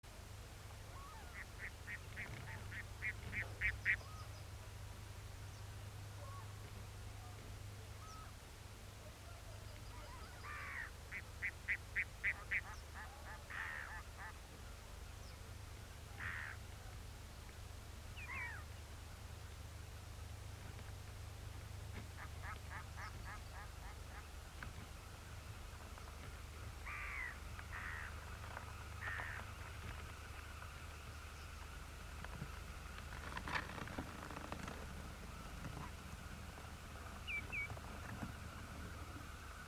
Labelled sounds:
Steller's Sea Eagle (Haliaeetus pelagicus)
- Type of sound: call
- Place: Noglikskiy Rayon, Sakhalin Oblast, Russian Federation
- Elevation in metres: 10
- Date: 2018-07-19 08:00